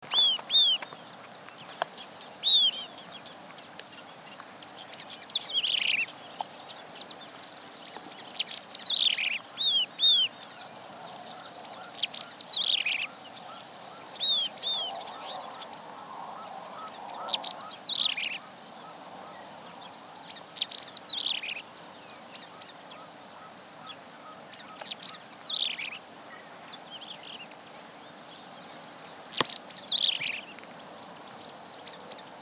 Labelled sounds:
Levaillant's Cisticola (Cisticola tinniens)
- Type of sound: song
- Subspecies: tinniens
- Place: Benfontijn Gamereserve, Lejweleputswa, Free State, South Africa
- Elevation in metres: 1200
- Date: 2013-01-18